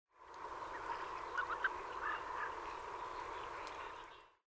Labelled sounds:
Canvasback (Aythya valisineria)
- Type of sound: call
- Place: Taylor's Refuge, Cinnaminson, NJ, United States
- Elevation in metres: 0
- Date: 2014-03-08 09:02